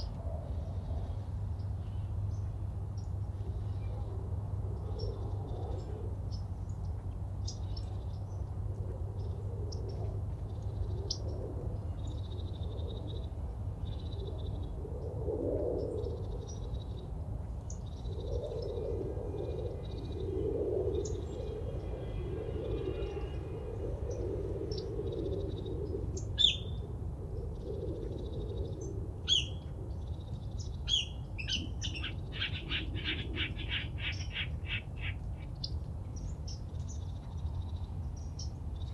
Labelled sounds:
Virginia Rail (Rallus limicola)
- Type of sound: call